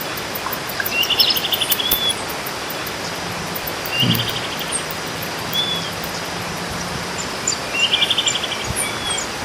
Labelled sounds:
Bran-colored Flycatcher (Myiophobus fasciatus)
- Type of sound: song
- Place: São José dos Pinhais, São José dos Pinhais, Paraná, Brazil
- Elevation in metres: 900
- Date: 2019-04-17 11:07